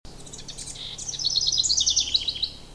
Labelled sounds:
House Wren (Troglodytes aedon)
- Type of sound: song
- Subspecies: parkmanii
- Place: Lundbreck Falls, AB, Canada
- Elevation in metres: 1300
- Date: 2012-05-20 09:00